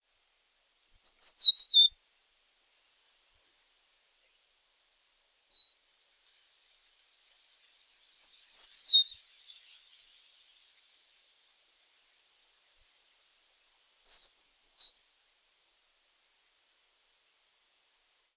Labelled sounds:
Scarlet Myzomela (Myzomela sanguinolenta)
- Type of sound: song
- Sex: male
- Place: Fraser Island, Fraser Coast Regional, Queensland, Australia
- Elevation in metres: 110
- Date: 2016-12-25 15:30